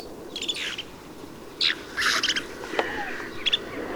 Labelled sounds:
Snow Bunting (Plectrophenax nivalis)
- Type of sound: flight call, excitement call
- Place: Kugelbake, Cuxhaven, Niedersachsen, Germany
- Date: 2017-02-18
- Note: 10 individuals